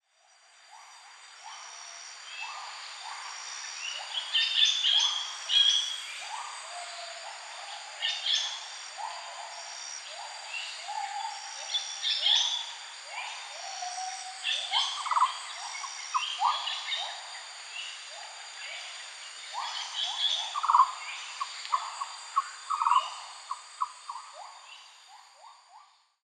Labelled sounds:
Buff-vented Bulbul (Iole crypta)
- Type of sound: call, subsong
- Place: Panti Bird Sanctuary, Johor, Malaysia
- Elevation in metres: 10
- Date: 2019-06-29 13:00